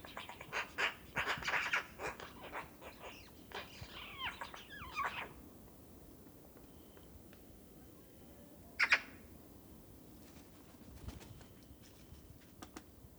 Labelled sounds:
Eurasian Magpie (Pica pica)